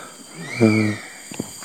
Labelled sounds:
Crested Serpent Eagle (Spilornis cheela)
- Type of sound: call
- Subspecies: malayensis
- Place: Johor, Panti Forest Reserve, Malaysia
- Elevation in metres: 30
- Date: 2019-10-10 11:30